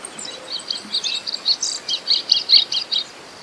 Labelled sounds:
White-throated Seedeater (Sporophila albogularis)
- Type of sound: song
- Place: Sítio Pau Preto, Potengi-CE, Ceará, Brazil
- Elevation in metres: 550
- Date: 2019-01-07 13:24